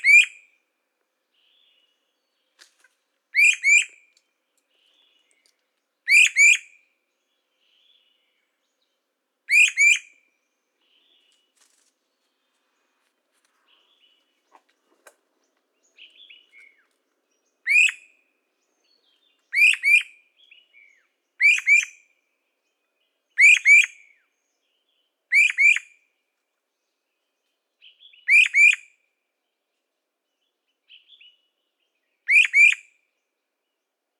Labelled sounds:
Greater Necklaced Laughingthrush (Pterorhinus pectoralis)
- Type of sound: call